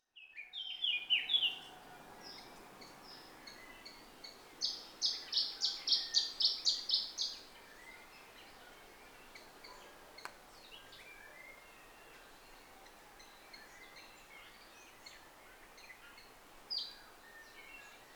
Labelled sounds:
Canary Islands Chiffchaff (Phylloscopus canariensis)
- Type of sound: call, song
- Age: adult
- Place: Cubo la Galga B (near Llano Molino), Santa Cruz de Tenerife, Canarias, Spain
- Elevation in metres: 340
- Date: 2022-04-20 13:00
- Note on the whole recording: Bird perched in a bush